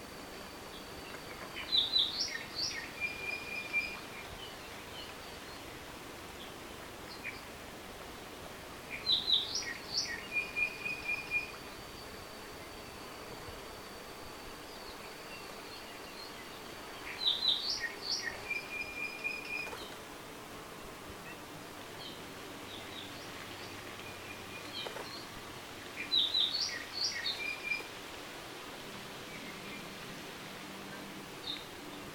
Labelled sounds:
Apapane (Himatione sanguinea)